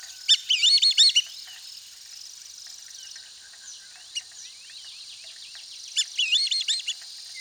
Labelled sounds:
Black-bellied Whistling Duck (Dendrocygna autumnalis)
- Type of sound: flight call
- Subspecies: fulgens
- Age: adult
- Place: Mazunte, Santa María Tonameca, Oaxaca, Mexico
- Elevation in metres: 20
- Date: 2022-06-09 06:48